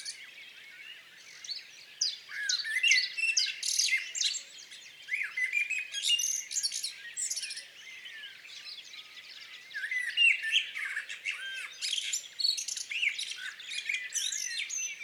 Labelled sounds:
Common Blackbird (Turdus merula)
- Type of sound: song